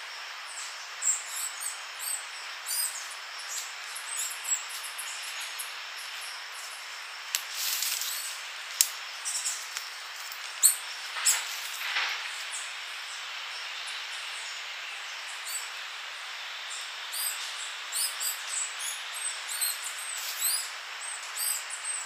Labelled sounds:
Slaty-capped Flycatcher (Leptopogon superciliaris)